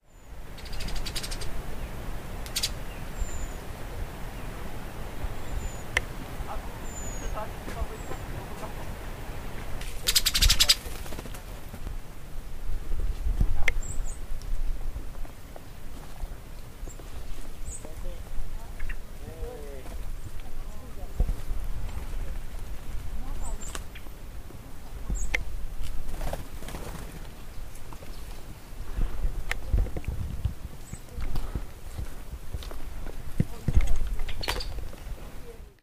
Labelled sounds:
Island Thrush (Turdus poliocephalus)
- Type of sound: alarm call, call
- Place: Mount Kinabalu National Park (near Kundasang), Bahagian Pantai Barat, Sabah, Malaysia
- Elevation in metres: 3200
- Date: 2014-10-27 11:00
- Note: Six birds very close to trail and very tame. Feeding on berries at about 3100m. Two cuts combined in one here